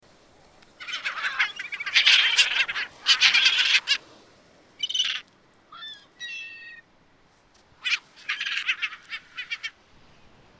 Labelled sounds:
Heermann's Gull (Larus heermanni)
- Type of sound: call
- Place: Clallam Bay, Clallam Co., Washington, United States
- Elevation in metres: 0
- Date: 2012-09-10 14:00
- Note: natural vocalizations; calls from 5-6 individuals fighting amongst each other and some California and Glaucous-winged Gulls for some bread, on a large sandbar